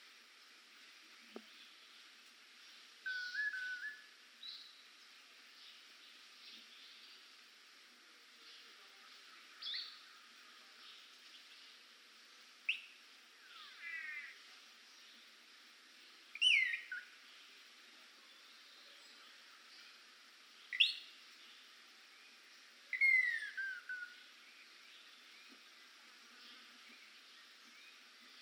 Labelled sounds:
Long-tailed Manakin (Chiroxiphia linearis)